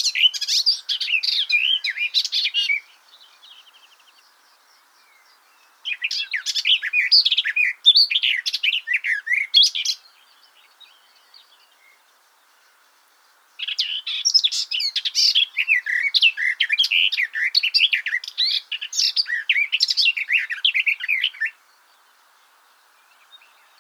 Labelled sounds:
Garden Warbler (Sylvia borin)
- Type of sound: song